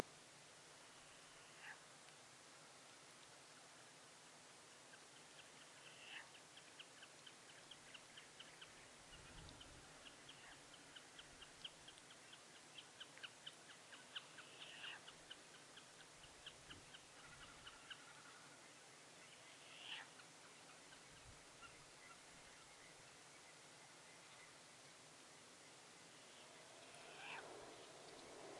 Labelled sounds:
Short-eared Owl (Asio flammeus)
- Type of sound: flight call
- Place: Lawki Swamp, Biebrza NP, Gm. Trzcianne, moniecki, podlaskie, Poland
- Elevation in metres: 100
- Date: 2020-05-19 21:30